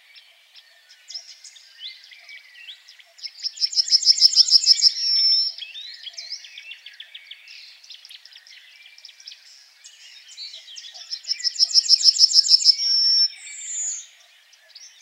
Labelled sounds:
Yellowhammer (Emberiza citrinella)
- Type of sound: song